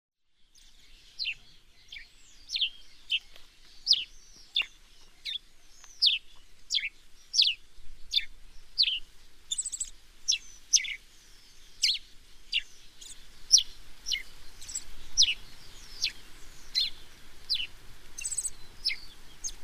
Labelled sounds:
Northern Grey-headed Sparrow (Passer griseus)